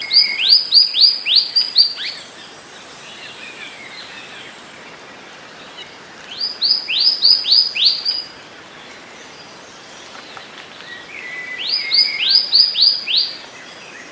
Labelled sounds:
Scarlet Minivet (Pericrocotus speciosus)
- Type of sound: song
- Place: Bardia NP, Babai Valey, Nepal
- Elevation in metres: 220
- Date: 2015-05-17 14:30